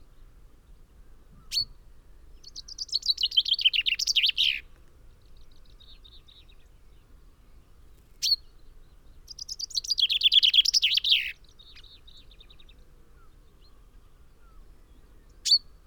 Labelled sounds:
Common Chaffinch (Fringilla coelebs)
- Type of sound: call, song
- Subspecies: coelebs
- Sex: male
- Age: adult
- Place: Ryedale District, (near Helperthorpe), North Yorkshire, England, United Kingdom
- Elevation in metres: 90
- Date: 2021-03-07 07:29
- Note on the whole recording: Chaffinch song ... call ... dpa 4060s in parabolic to MixPre3 ... not edited ... background noise